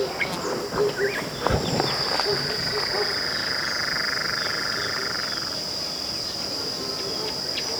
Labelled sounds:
Double-toothed Barbet (Lybius bidentatus)
- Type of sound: song
- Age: adult
- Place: West Kolwa (near Kisumu), Kisumu Central, Kisumu County, Kenya
- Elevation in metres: 1100
- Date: 2023-06-07 07:00